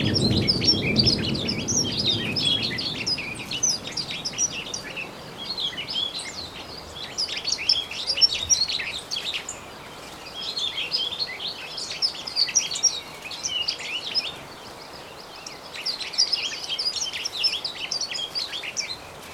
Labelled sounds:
Rustic Bunting (Emberiza rustica)
- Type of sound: song